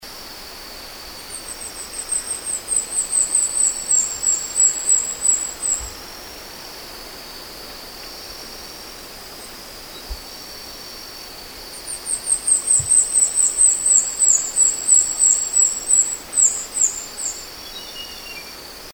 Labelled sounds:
Golden-rumped Flowerpecker (Dicaeum annae)
- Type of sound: call
- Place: Cibal, Manggarai Timur, Nusa Tenggara Timur, Indonesia
- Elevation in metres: 850
- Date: 2015-06-26 09:30